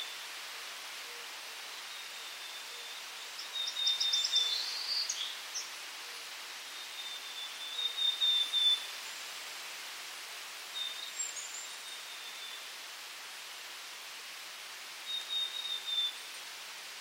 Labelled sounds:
Black-capped Chickadee (Poecile atricapillus)
- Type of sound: song